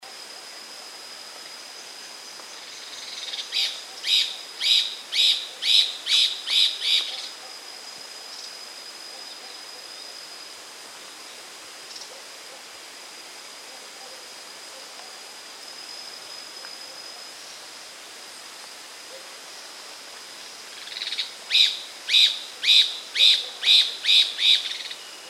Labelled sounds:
Pale-browed Treehunter (Cichlocolaptes leucophrus)
- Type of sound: song
- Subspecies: holti
- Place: Corcovado, Ubatuba, São Paulo, Brazil
- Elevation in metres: 30
- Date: 2000-10-05 06:20